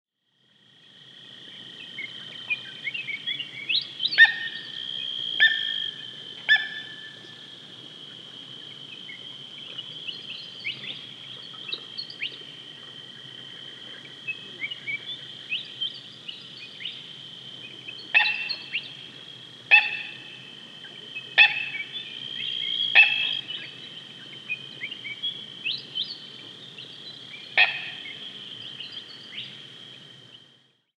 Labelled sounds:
Black-tailed Nativehen (Tribonyx ventralis)
- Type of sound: call
- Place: Mount Wood Homestead area, Sturt NP, New South Wales, Australia
- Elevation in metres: 130
- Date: 2020-08-28 19:30